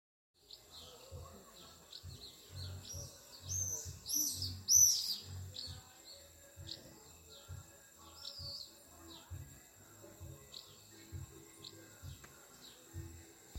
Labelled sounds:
Pallid Swift (Apus pallidus)
- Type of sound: flight call
- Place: San Giovanni in Fiore, Provincia di Cosenza, Calabria, Italy
- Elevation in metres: 1200
- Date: 2020-08-20 20:00